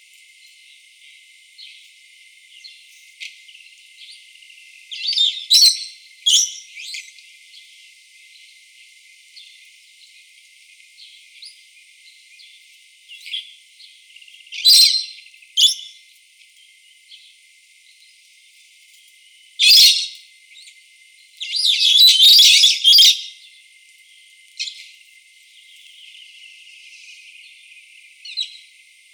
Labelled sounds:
Brown-headed Parrot (Poicephalus cryptoxanthus)
- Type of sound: call